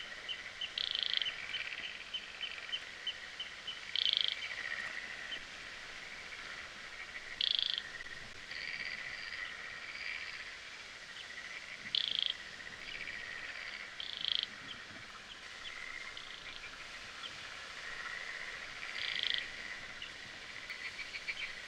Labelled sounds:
Baillon's Crake (Zapornia pusilla)
- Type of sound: song